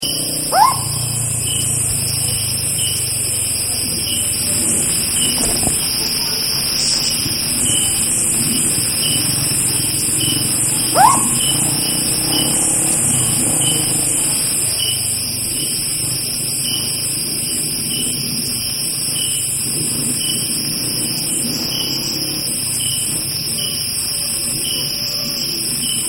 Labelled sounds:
Sunda Scops Owl (Otus lempiji)
- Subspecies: lempiji
- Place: Pematanggadung, West Kalimantan, Borneo, Indonesia
- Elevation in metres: 10
- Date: 2008-12-02 19:10